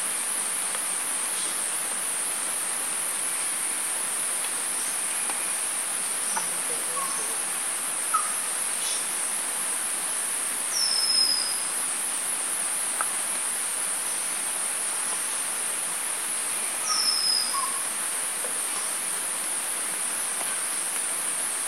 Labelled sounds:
Malayan Whistling Thrush (Myophonus robinsoni)
- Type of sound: call